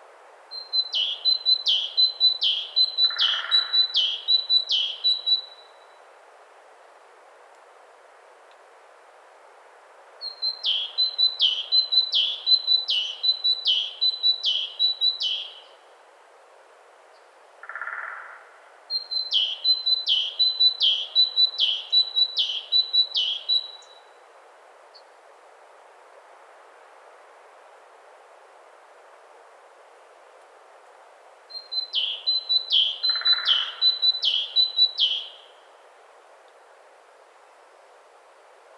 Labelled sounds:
Great Tit (Parus major)
- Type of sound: song